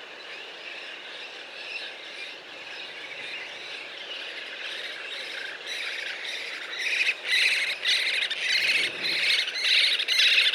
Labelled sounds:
Cassin's Auklet (Ptychoramphus aleuticus)
- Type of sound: song